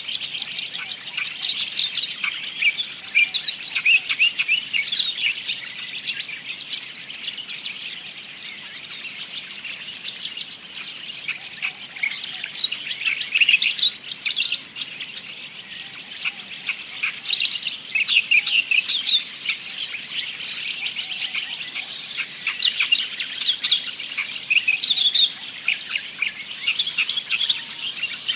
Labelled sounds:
Australian Reed Warbler (Acrocephalus australis)
- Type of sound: song